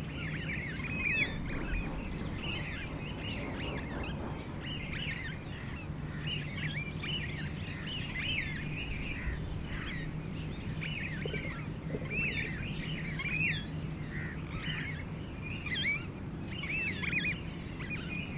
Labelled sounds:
Grey Hypocolius (Hypocolius ampelinus)
- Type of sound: call